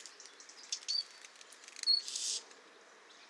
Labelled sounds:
Common Chiffchaff (Phylloscopus collybita)
- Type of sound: call
- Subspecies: tristis
- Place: Herblay, Val-d'Oise, Île-de-France, France
- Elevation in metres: 20
- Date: 2021-12-19 09:00